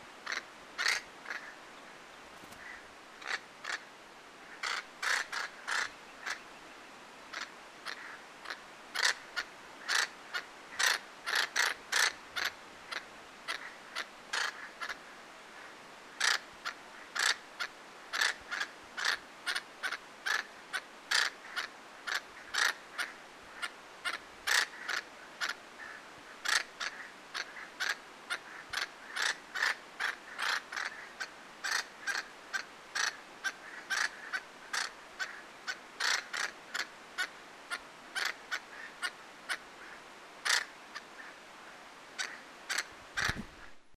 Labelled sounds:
Blue-banded Toucanet (Aulacorhynchus coeruleicinctis)
- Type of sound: contact call